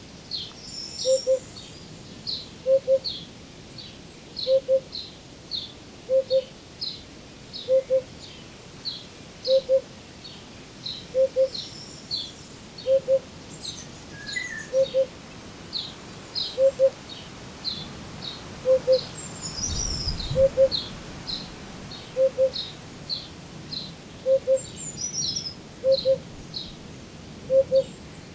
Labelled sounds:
Eurasian Hoopoe (Upupa epops)
- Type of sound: song
- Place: Tierra de Trujillo (near Madroñera), Cáceres, Extremadura, Spain
- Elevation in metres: 700
- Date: 2017-05-23 13:50